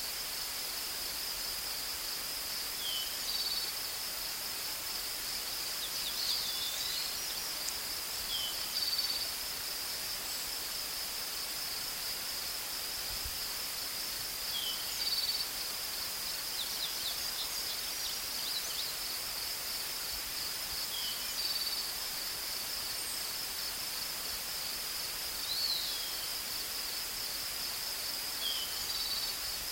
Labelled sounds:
Eastern Towhee (Pipilo erythrophthalmus)
- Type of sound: song